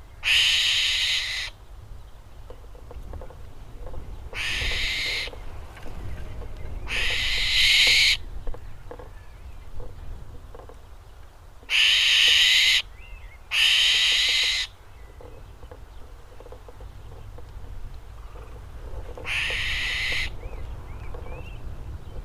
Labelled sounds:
Black-winged Kite (Elanus caeruleus)